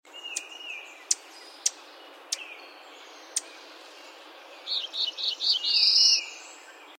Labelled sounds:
Black-throated Blue Warbler (Setophaga caerulescens)
- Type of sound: call
- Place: Huntingdon Valley, PA, United States
- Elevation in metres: 50
- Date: 2010-05-08